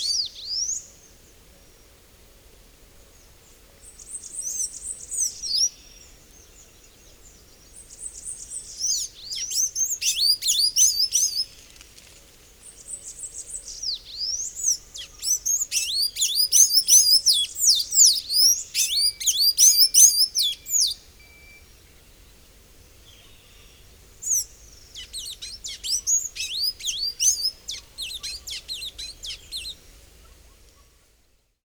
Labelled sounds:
Sayaca Tanager (Thraupis sayaca)
- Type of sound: song